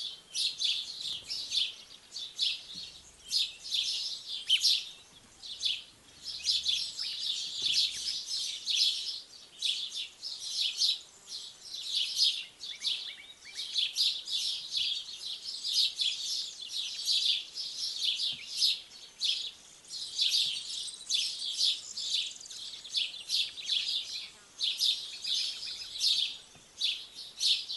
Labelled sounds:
House Sparrow (Passer domesticus)